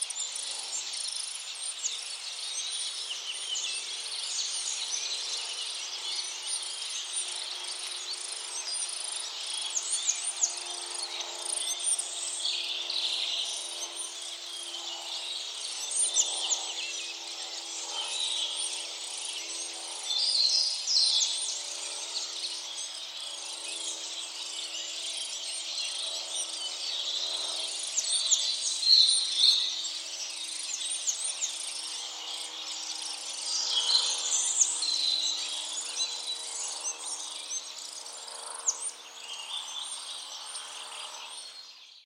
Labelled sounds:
Coal Tit (Periparus ater)